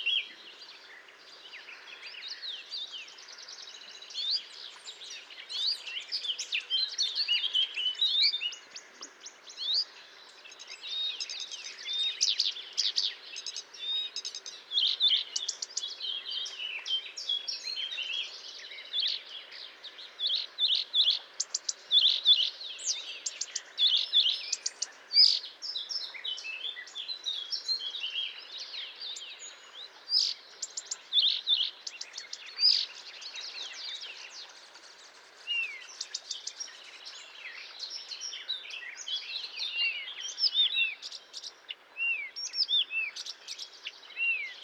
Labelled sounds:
Blyth's Reed Warbler (Acrocephalus dumetorum)
- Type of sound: song